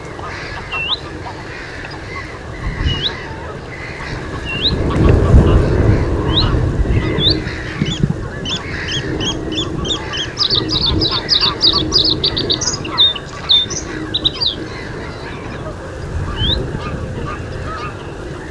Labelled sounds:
Bluethroat (Luscinia svecica)
- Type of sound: song
- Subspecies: cyanecula
- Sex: male
- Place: Haastrecht, Krimpenerwaard, Zuid-Holland, Netherlands
- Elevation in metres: 0
- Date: 2021-04-11 09:15
- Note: Starts with call of Willow Warbler which is followed by call of Northern Chiffchaff